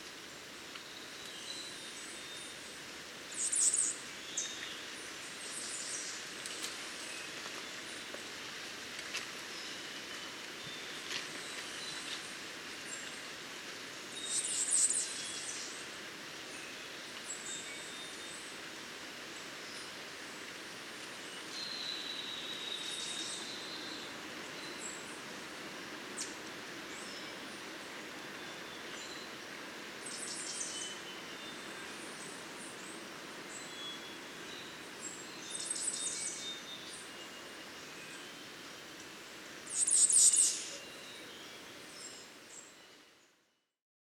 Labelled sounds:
Peg-billed Finch (Acanthidops bairdi)